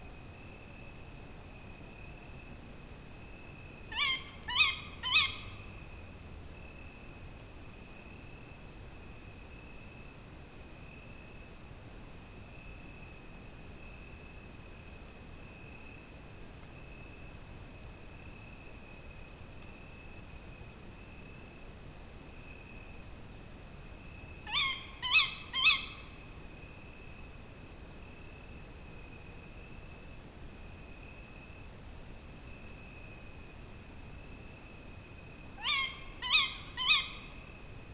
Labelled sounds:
Tawny Owl (Strix aluco)
- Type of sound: alarm call